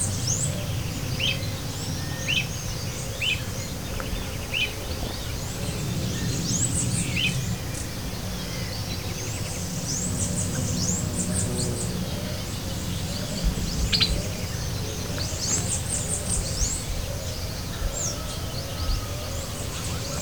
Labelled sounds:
Variable Oriole (Icterus pyrrhopterus)